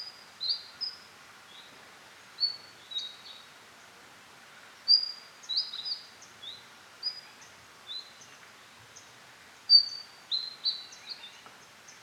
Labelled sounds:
Rufous-gorgeted Flycatcher (Ficedula strophiata)
- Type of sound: song